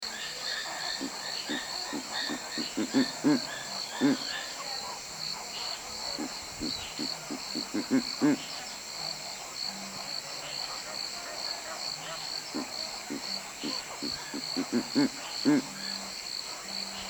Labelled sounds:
Verreaux's Eagle-Owl (Bubo lacteus)
- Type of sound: song
- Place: Nchorora Spring, Lake Bogoria, Kenya
- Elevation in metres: 1000
- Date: 2018-11-03 03:00